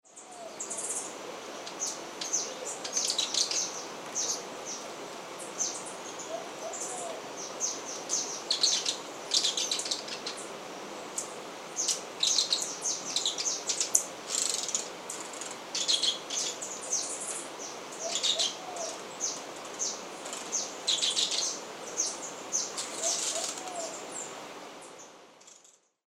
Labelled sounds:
Brown Violetear (Colibri delphinae)
- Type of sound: alarm call, flight call
- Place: El Descanso, km55, Valle de Anchicaya, Colombia
- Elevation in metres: 1300
- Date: 2023-05-11 13:00